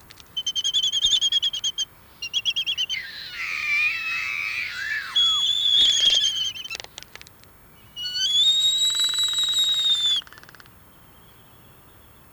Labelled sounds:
Laysan Albatross (Phoebastria immutabilis)
- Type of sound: call